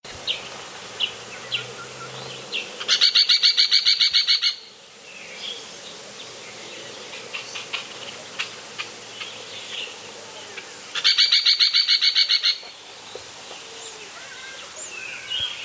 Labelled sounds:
Cardinal Woodpecker (Dendropicos fuscescens)
- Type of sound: call
- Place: Grahamstown, Western District, Eastern Cape, South Africa
- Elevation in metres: 600
- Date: 2015-12-08 05:00
- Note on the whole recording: Bird seen calling from the top branch of a tree in a suburban garden in the early morning